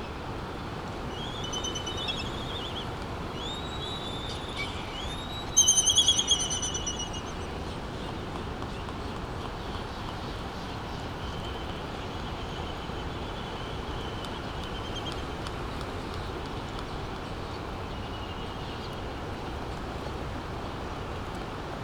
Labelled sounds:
Laysan Albatross (Phoebastria immutabilis)
- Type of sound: display